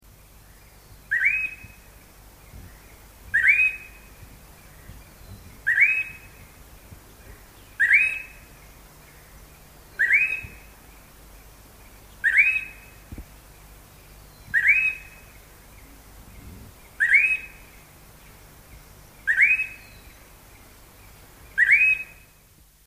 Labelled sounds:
Fülleborn's Boubou (Laniarius fuelleborni)
- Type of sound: call
- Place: Ndundulu, Udzungwa Mts, Iringa Region, Tanzania
- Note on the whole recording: Call note type1 the 'du-vii du-vii du-vii'